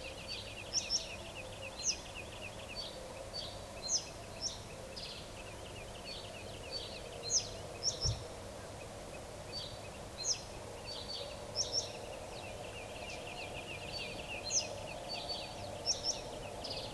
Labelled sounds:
Common Reed Bunting (Emberiza schoeniclus)
- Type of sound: song